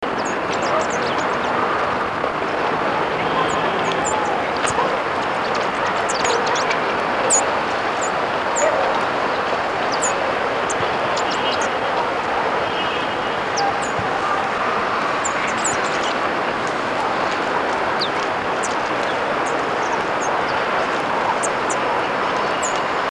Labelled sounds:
Cinereous Conebill (Conirostrum cinereum)
- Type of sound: contact chirps
- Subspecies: cinereum
- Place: Cusco city, Peru
- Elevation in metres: 3300
- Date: 2007-10-28 09:00
- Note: Flock of 14 birds